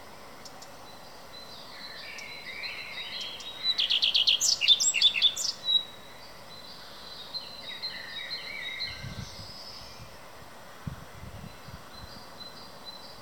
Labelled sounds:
Common Redstart (Phoenicurus phoenicurus)